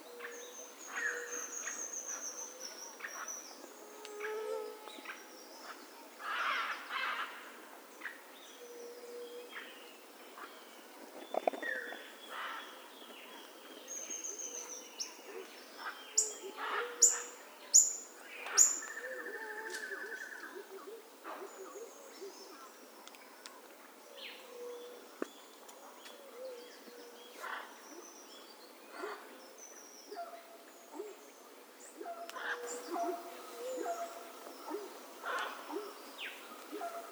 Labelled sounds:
Yellow-olive Flatbill (Tolmomyias sulphurescens)
- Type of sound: song